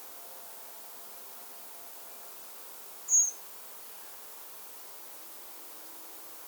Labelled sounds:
Redwing (Turdus iliacus)
- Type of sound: aberrant, flight call, nocturnal flight call
- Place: Arnhem, Arnhem, Gelderland, Netherlands
- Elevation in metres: 10
- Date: 2019-10-23 23:15
- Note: This call is special because there is no slope in tyhe sonogram